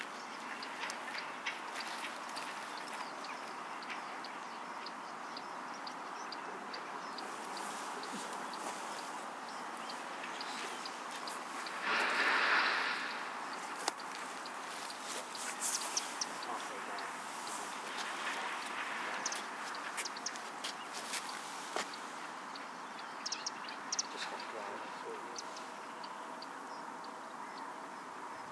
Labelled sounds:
Bearded Reedling (Panurus biarmicus)
- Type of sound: call
- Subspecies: biarmicus
- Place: Marton Mere, Fylde, Lancashire, England, United Kingdom
- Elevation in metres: 10
- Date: 2016-10-24 17:24